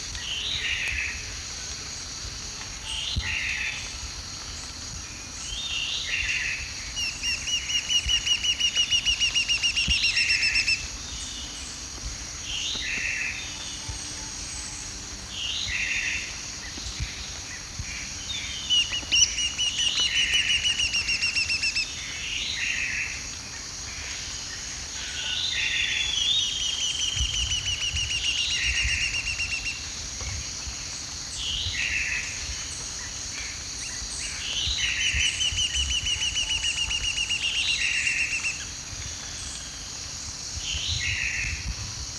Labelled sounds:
Duida Woodcreeper (Lepidocolaptes duidae)
- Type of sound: song